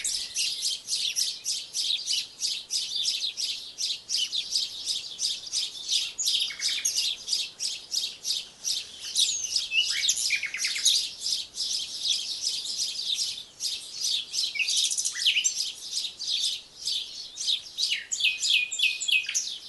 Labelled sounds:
House Sparrow (Passer domesticus)